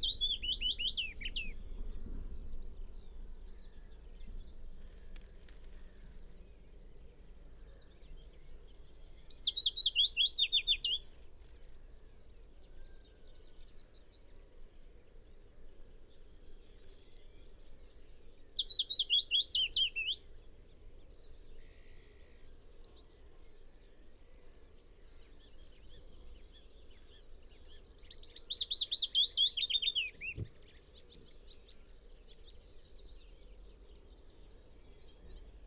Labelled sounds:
Willow Warbler (Phylloscopus trochilus)
- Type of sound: song